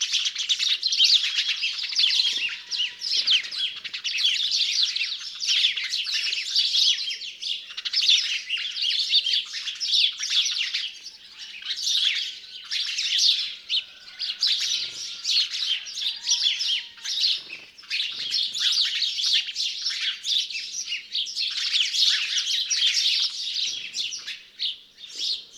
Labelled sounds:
House Sparrow (Passer domesticus)
- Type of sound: call